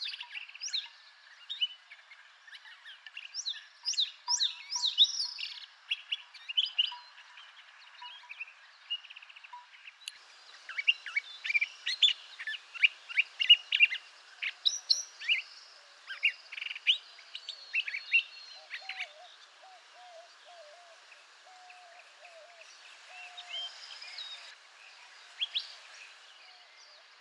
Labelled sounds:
Curve-billed Thrasher (Toxostoma curvirostre)
- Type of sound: song